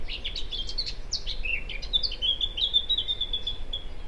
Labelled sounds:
Eurasian Blackcap (Sylvia atricapilla)
- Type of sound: song
- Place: Bernissart, Hainaut, Wallonie, Belgium
- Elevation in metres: 30
- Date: 2020-06-26 17:39